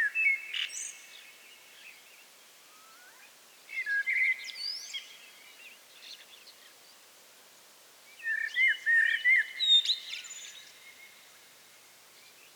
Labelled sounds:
Common Blackbird (Turdus merula)
- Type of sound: song